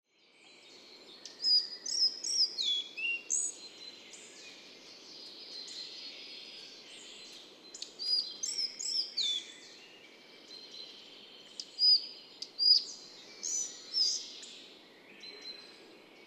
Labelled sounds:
Collared Flycatcher (Ficedula albicollis)
- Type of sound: call, song
- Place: Knyszyn Forest (near Kopna Góra), Podlaskie, Poland
- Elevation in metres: 160
- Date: 2018-04-17 08:30
- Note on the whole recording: habitat: temperate mixed forest